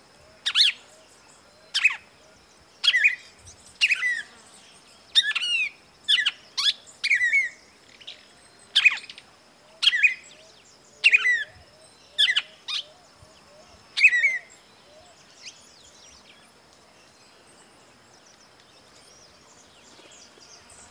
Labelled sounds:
Red-crested Cardinal (Paroaria coronata)
- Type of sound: song